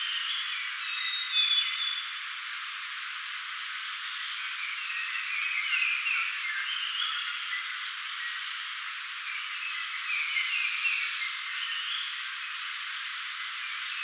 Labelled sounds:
Swynnerton's Robin (Swynnertonia swynnertoni)